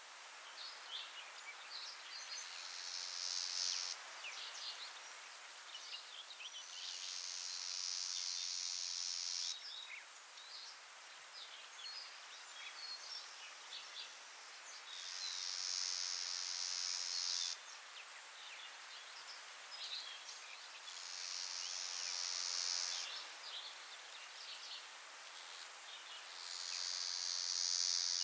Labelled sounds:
Chinese Bush Warbler (Locustella tacsanowskia)
- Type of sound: song